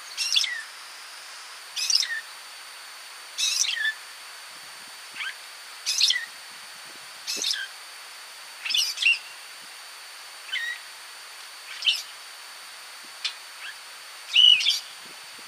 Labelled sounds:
Great Grey Shrike (Lanius excubitor)
- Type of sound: song